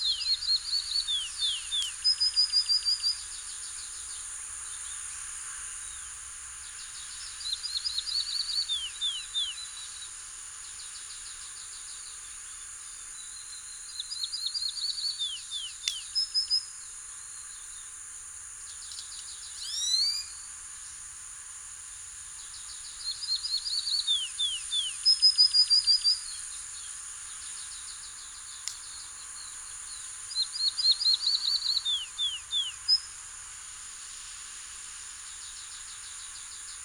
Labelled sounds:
Morelet's Seedeater (Sporophila morelleti)
- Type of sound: song